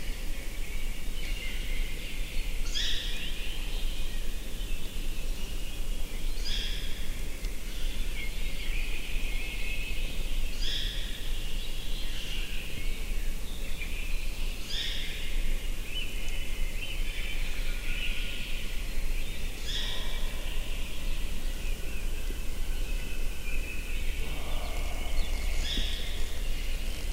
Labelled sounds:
Ural Owl (Strix uralensis)
- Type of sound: begging call